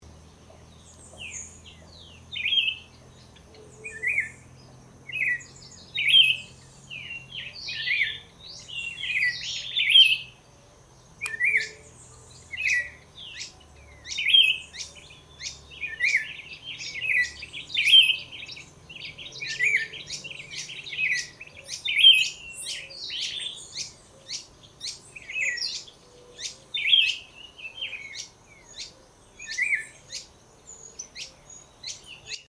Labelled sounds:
Buff-throated Saltator (Saltator maximus)
- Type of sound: song
- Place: Ayampe south end, Santa Elena Province, Ecuador
- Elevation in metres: 60
- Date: 2022-03-01 08:30
- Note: About 15m away on forest edge